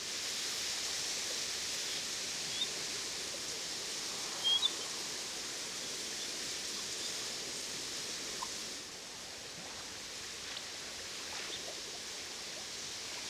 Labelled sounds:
Black-necked Grebe (Podiceps nigricollis)
- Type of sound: call
- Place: Lingé, Indre, Centre-Val de Loire, France
- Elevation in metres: 90
- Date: 2021-01-16 10:00